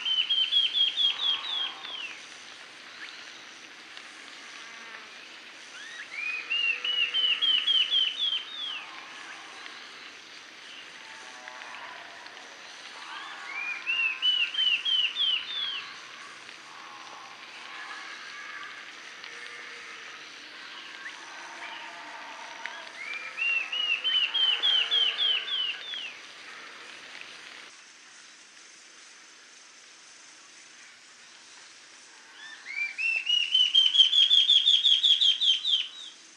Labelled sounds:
Olivaceous Woodcreeper (Sittasomus griseicapillus)
- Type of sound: song